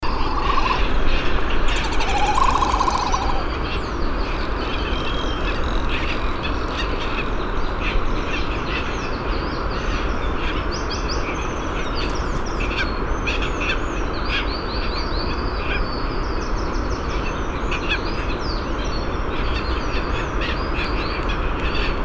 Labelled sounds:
Great Frigatebird (Fregata minor)
- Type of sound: call
- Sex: female, male
- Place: Sand Island Midway Atoll, United States
- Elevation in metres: 10
- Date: 2012-03-15 12:42
- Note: Great frigate bird soundscape ... parabolic ... very windy